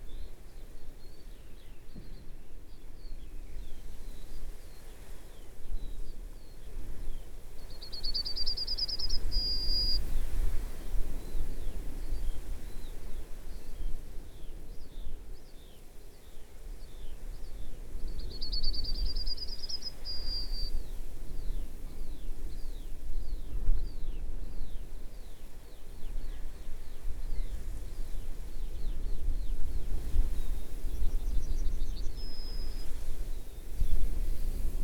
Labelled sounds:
Yellowhammer (Emberiza citrinella)
- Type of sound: song